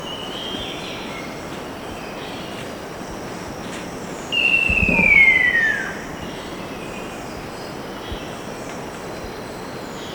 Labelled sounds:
Great Eared Nightjar (Lyncornis macrotis)
- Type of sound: song
- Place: Lore Lindu National Park, Sulawesi, Indonesia
- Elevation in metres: 1900
- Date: 1997-08-12